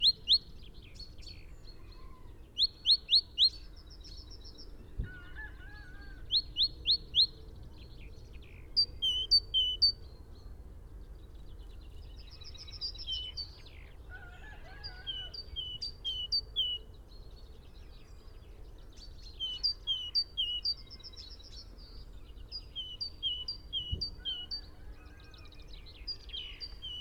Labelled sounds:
Great Tit (Parus major)
- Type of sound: call, song
- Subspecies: newtoni
- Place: Ryedale District (near West Heslerton), North Yorkshire, England, United Kingdom
- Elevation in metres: 170
- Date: 2018-03-14 06:18
- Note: Great tit call ... song ... not filtered ... parabolic ... background noise ... call change 0:10